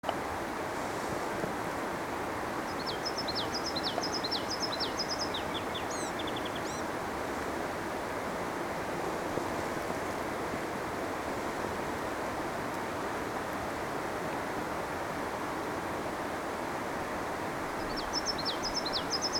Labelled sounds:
Taiga Flycatcher (Ficedula albicilla)
- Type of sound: song
- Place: Momskiy Natsional'nyy Ulus, Sakha Republic, Russian Federation
- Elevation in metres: 480
- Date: 2021-06-22 10:30